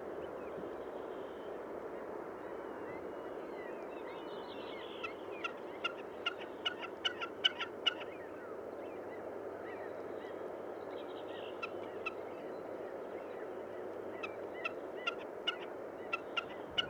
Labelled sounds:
Common Snipe (Gallinago gallinago)